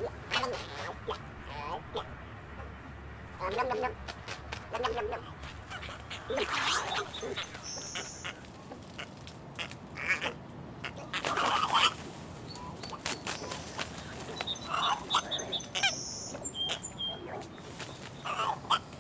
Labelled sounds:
Snowy Egret (Egretta thula)